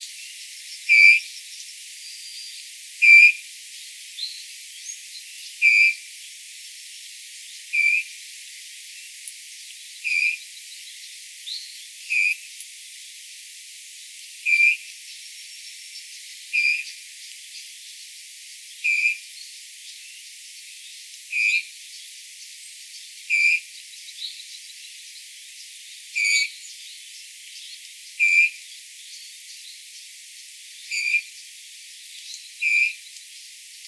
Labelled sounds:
Eurasian Bullfinch (Pyrrhula pyrrhula)
- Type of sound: call, contact call
- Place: Augsburg-Südliche Schiessplatzheide -- Bnk, Germany
- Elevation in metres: 500
- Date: 2012-07-25